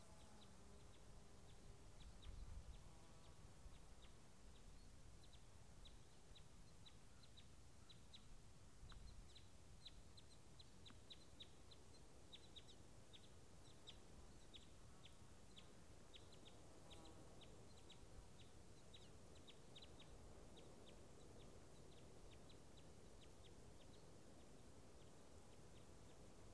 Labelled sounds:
Red Crossbill (Loxia curvirostra)
- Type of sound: flight call
- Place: Ireland, Cork, County Cork
- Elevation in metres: 440
- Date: 2020-07-16 09:30
- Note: flying into conifer forest